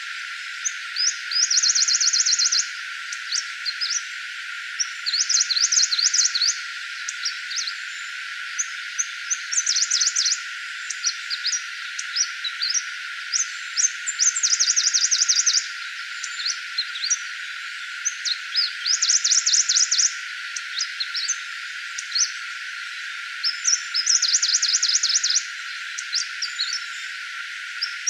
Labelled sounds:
Claudia's Leaf Warbler (Phylloscopus claudiae)
- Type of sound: song